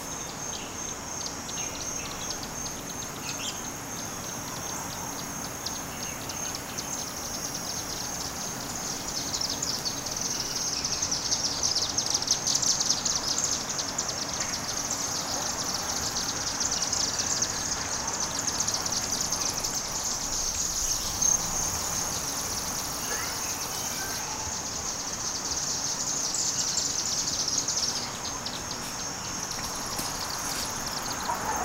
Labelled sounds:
Chimney Swift (Chaetura pelagica)
- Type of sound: call